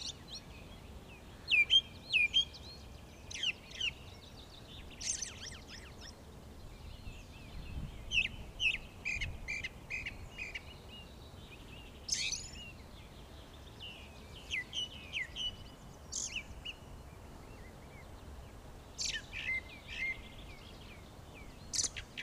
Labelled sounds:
Ring Ouzel (Turdus torquatus)
- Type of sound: song